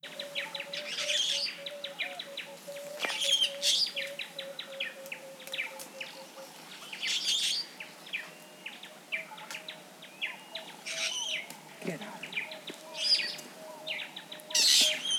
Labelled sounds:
Red-bellied Parrot (Poicephalus rufiventris)
- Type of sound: call
- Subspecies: rufiventris
- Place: Kilalinda, Tsavo, Makueni County, Kenya
- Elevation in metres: 550
- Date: 2022-12-31 07:45
- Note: Several birds calling in baobab tree. Recording amplified and background noise below 100 kHz removed using Audacity